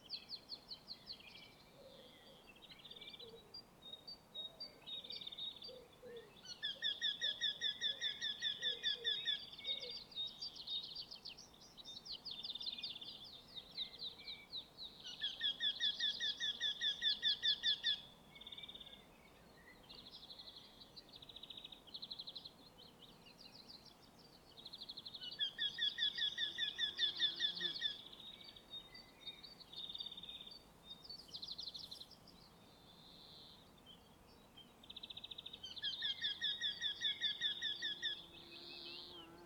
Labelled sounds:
Eurasian Wryneck (Jynx torquilla)
- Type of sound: song